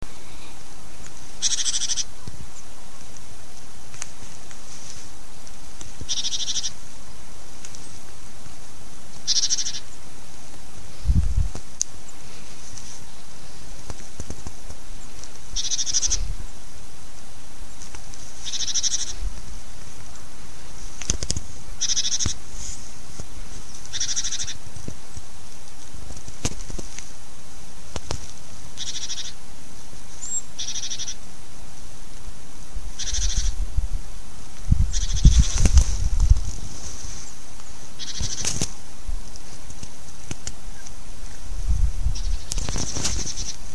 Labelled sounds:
Great Tit (Parus major)
- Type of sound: alarm call
- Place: Laajakallio, Kirkkonummi, Uusimaa, Finland
- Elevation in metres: 30